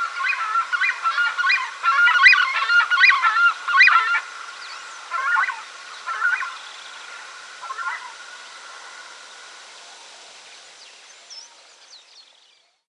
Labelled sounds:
Southern Screamer (Chauna torquata)
- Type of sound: song